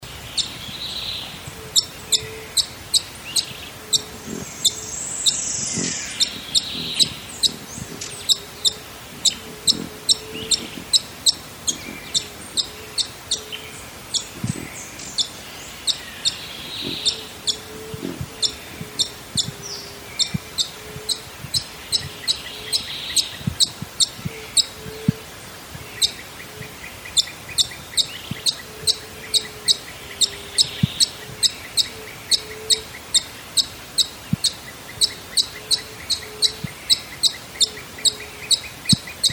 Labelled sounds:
Mottle-cheeked Tyrannulet (Phylloscartes ventralis)
- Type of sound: call
- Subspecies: tucumanus
- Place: Salta: Quebrada de la Horqueta 3, Argentina
- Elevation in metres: 1100
- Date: 2022-12-18 07:40